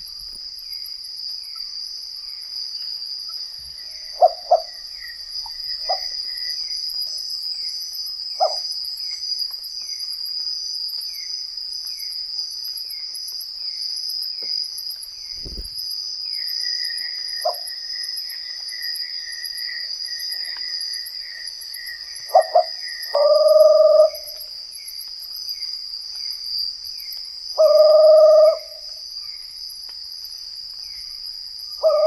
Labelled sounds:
Large Frogmouth (Batrachostomus auritus)
- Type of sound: call